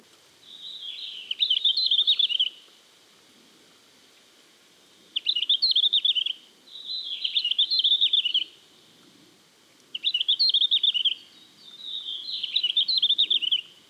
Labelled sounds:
Red-flanked Bluetail (Tarsiger cyanurus)
- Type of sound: song
- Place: Slyudyansky District, Irkutskaya oblast, Russian Federation
- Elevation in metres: 500
- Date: 2019-06-26 05:00